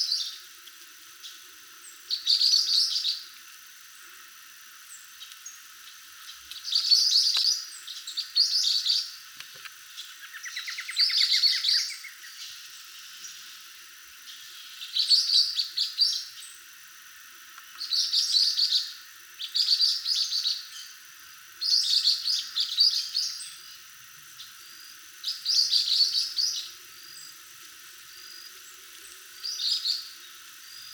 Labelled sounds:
Cobalt-rumped Parrotlet (Forpus xanthopterygius)
- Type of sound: call